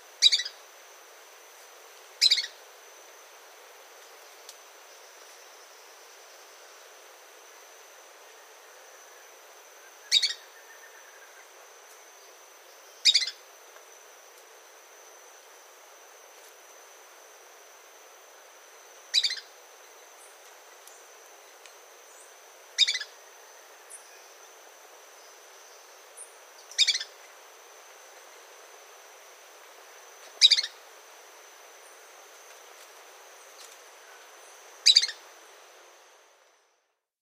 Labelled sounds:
Fork-tailed Tody-Tyrant (Hemitriccus furcatus)
- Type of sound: call